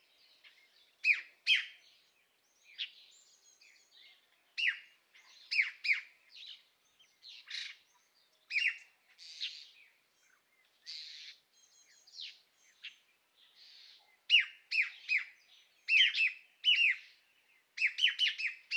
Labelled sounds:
Masked Laughingthrush (Pterorhinus perspicillatus)